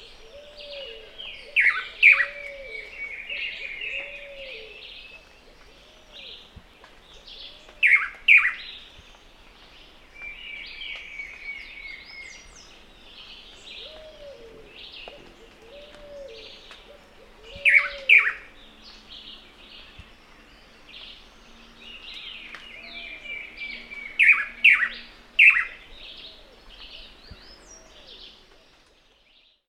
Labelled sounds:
Blue Manakin (Chiroxiphia caudata)